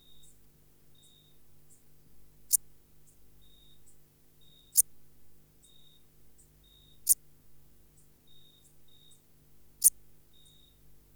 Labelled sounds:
Epirus Marbled Bush-cricket (Eupholidoptera epirotica)
- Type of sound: calling song